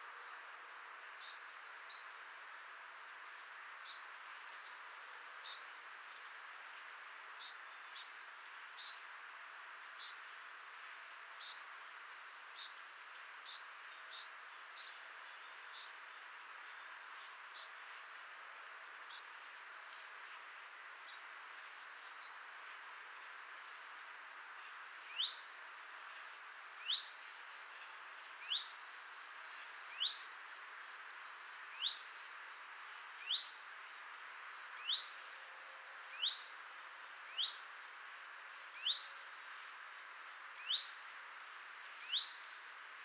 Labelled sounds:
Common Cuckoo (Cuculus canorus)
- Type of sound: begging call